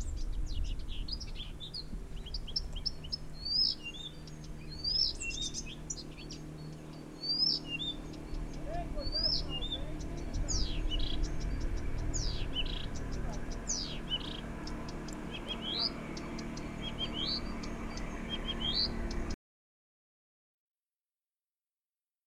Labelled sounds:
Blyth's Reed Warbler (Acrocephalus dumetorum)
- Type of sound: song